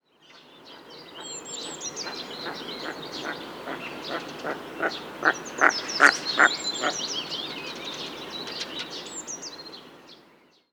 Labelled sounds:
Common Merganser (Mergus merganser)
- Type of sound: call
- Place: Nävekvarn, Nyköping Municipality, Södermanlands län, Sweden
- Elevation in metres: 40
- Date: 2021-05-30 05:16